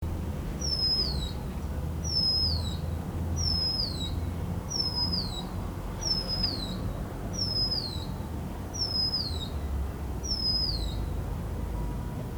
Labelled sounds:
Band-winged Nightjar (Systellura longirostris)
- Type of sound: song
- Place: Casco Urbano (Manizales, Caldas), Colombia
- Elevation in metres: 2100
- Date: 2013-03-14 18:30